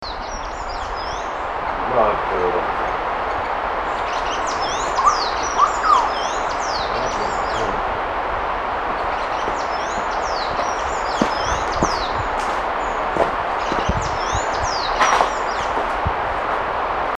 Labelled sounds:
Golden-chevroned Tanager (Thraupis ornata)
- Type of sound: song
- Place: Serra dos Órgãos National Park - RJ, Brazil
- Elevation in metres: 1000
- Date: 2006-06-15 09:00